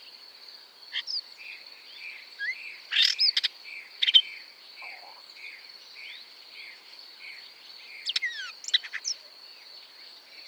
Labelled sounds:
Hooded Oriole (Icterus cucullatus)
- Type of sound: dawn song